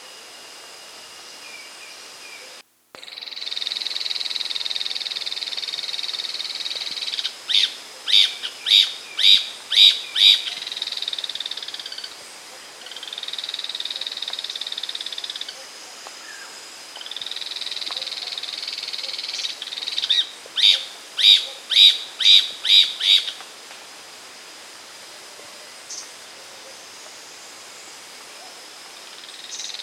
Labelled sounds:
Pale-browed Treehunter (Cichlocolaptes leucophrus)
- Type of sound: song